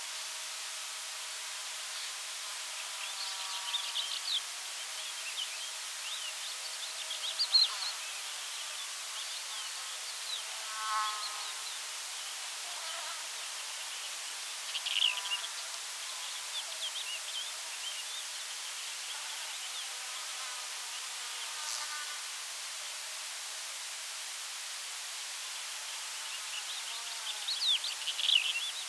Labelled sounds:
Western Black-eared Wheatear (Oenanthe hispanica)